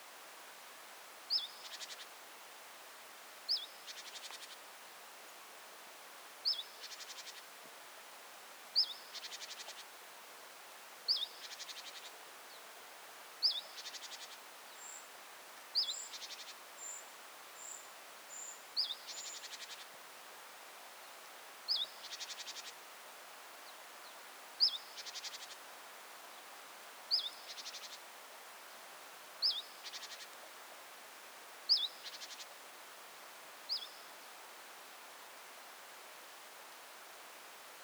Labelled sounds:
Great Tit (Parus major)
- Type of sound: call
- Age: adult
- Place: Ermistu, Pärnu City, Pärnu County, Estonia
- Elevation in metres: 40
- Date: 2024-03-24 10:00